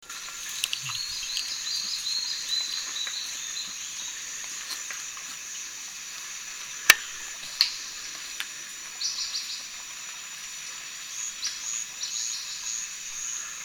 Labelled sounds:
Spot-backed Antbird (Hylophylax naevius)
- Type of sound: call, song
- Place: Purus River, Boca do Acre, State of Amazonas, Brazil
- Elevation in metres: 150
- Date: 2016-05-21 06:00
- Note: FCF01702 - Fonoteca Casa da Floresta